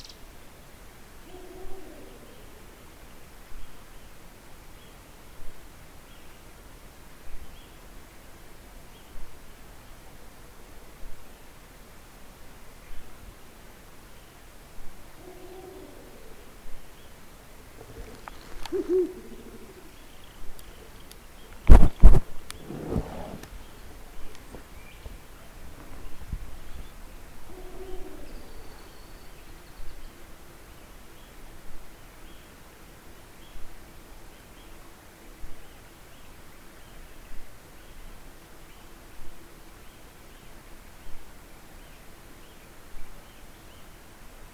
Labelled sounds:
Lesser Horned Owl (Bubo magellanicus)
- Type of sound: song